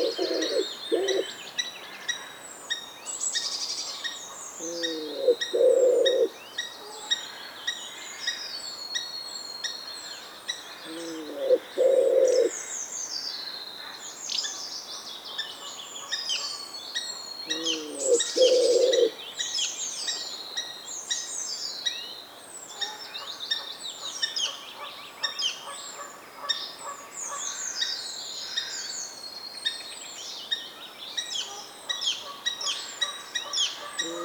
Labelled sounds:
Eurasian Hobby (Falco subbuteo)